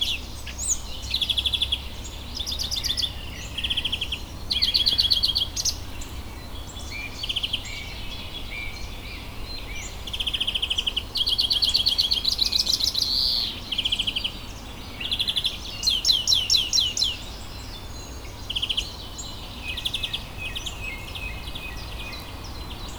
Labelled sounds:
European Greenfinch (Chloris chloris)